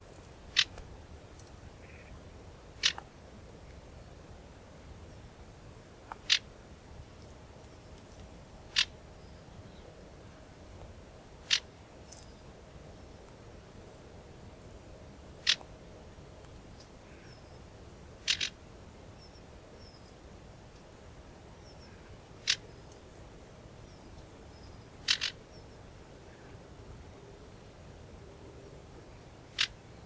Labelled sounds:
Eurasian Reed Warbler (Acrocephalus scirpaceus)
- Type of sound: call
- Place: Bloemendaal, Bloemendaal, North Holland, Netherlands
- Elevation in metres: 10
- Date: 2012-09-03 10:00